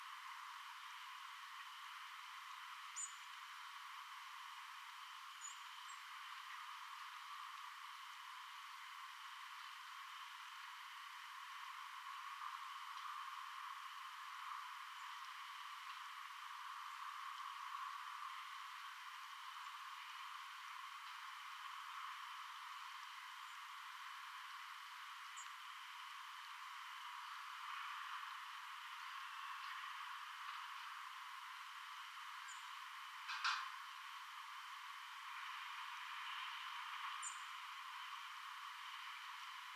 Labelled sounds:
European Robin (Erithacus rubecula)
- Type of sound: nocturnal flight call
- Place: Arrondissement de Compiègne (near Candor), Oise, Hauts-de-France, France
- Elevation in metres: 70
- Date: 2022-09-12 02:37
- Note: Nocmig : enregistreur Zoom H5, micros omnidirectionnels (stéréo), high pass filter 1000 Hz Habitat : village, openfields, boisements SNR : 19 dB (ISO/ITU)